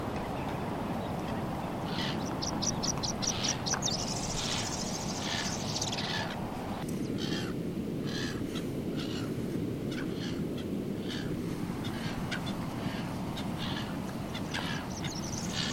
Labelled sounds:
Peruvian Pipit (Anthus peruvianus)
- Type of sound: song
- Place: Puerto Eten, Lambayeque, Peru
- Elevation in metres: 0
- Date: 2014-05-14 09:30